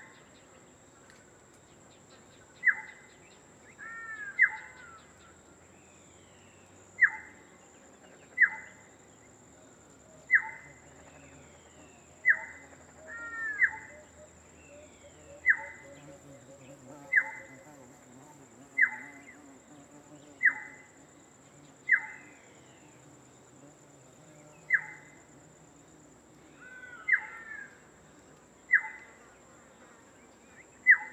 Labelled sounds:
Black-headed Oriole (Oriolus larvatus)
- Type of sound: call